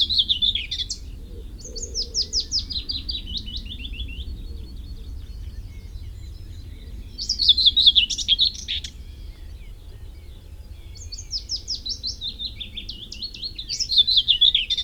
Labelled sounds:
Common Whitethroat (Curruca communis)
- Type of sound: song